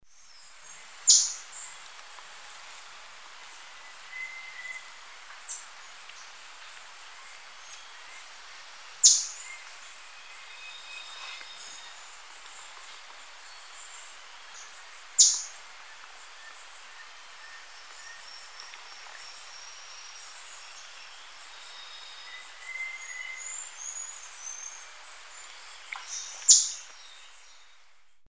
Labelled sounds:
Flavescent Flycatcher (Myiophobus flavicans)
- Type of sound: calls
- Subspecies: flavicans
- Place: Pichincha: Mindo area, Ecuador
- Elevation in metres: 1700